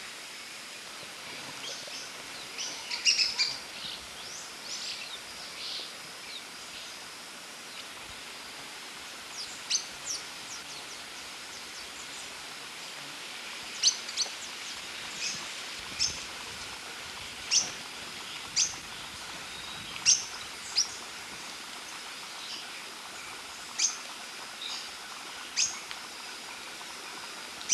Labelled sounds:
Alagoas Tyrannulet (Phylloscartes ceciliae)